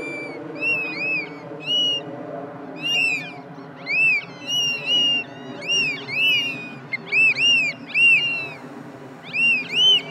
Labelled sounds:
American Oystercatcher (Haematopus palliatus)
- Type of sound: call